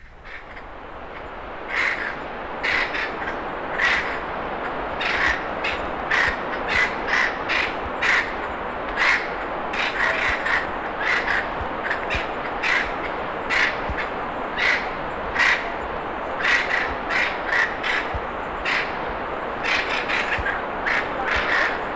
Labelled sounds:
Blue-banded Toucanet (Aulacorhynchus coeruleicinctis)
- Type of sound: call
- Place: Manu Andean Slope, Cuzco, Peru
- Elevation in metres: 1000
- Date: 1995-06-27 13:00
- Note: ID certainty 100%. (Archiv. tape 30 side A track 9 seq. B)